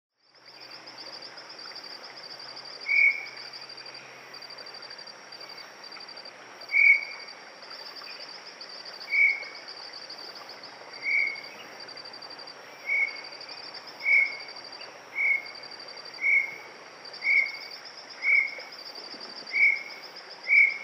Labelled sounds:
Brown Tinamou (Crypturellus obsoletus)
- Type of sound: song
- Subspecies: obsoletus
- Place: RPPN Fazenda Renópolis, Santo Antônio do Pinhal, São Paulo, Brazil
- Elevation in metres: 1400
- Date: 2016-11-27 16:00